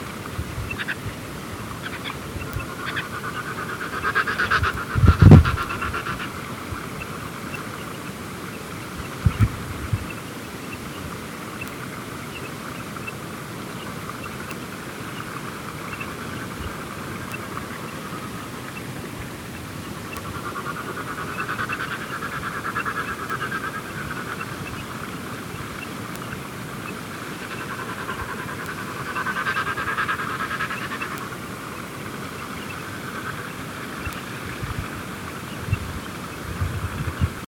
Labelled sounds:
Noble Snipe (Gallinago nobilis)
- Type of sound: song
- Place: Cotopaxi: Lagunas de Anteojos, Ecuador
- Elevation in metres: 4000
- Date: 1991-01-07 5:00